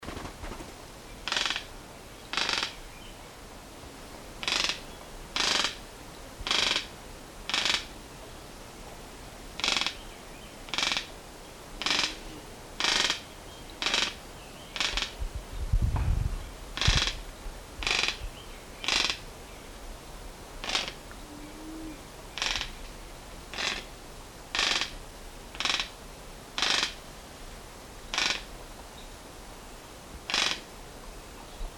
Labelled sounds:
Black-billed Mountain Toucan (Andigena nigrirostris)
- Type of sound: Rattle
- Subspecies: spilorhynchus
- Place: Finca Yerbabuenal (sobre Toche), canon del rio Toche, Tolima, Colombia
- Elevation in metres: 2400
- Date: 1998-10-01 07:04